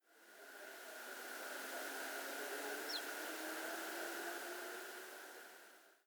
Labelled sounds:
Ortolan Bunting (Emberiza hortulana)
- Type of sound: call, flight call, tew call
- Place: Tychy Hetmańska (near Tychy), Tychy, śląskie, Poland
- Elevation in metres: 260
- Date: 2019-08-31 22:45